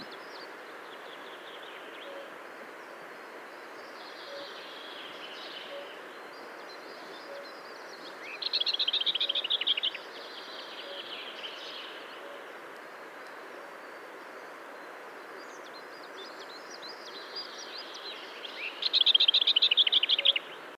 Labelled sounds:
Lesser Whitethroat (Curruca curruca)
- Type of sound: song